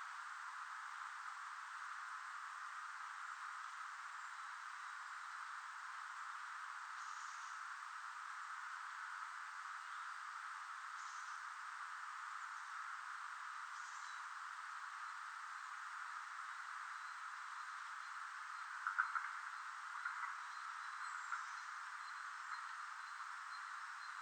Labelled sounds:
Great Tit (Parus major)
- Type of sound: call